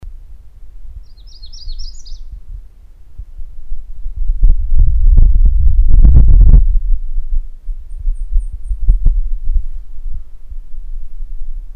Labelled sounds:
Magnolia Warbler (Setophaga magnolia)
- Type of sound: song
- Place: Division No. 4, Subd. E (near Cape Saint George), Division No. 4, Newfoundland and Labrador, Canada
- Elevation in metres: 200
- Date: 2015-07-10 09:00